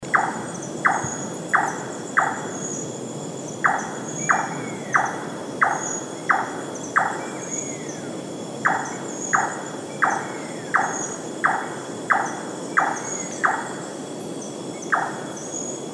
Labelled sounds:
Large-tailed Nightjar (Caprimulgus macrurus)
- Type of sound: song
- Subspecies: bimaculatus
- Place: Cát Tiên National Park, Tân Phú, Dong Nai, Vietnam
- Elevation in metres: 140
- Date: 2014-03-13 18:30